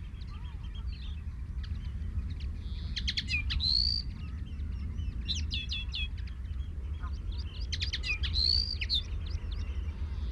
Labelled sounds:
Common Linnet (Linaria cannabina)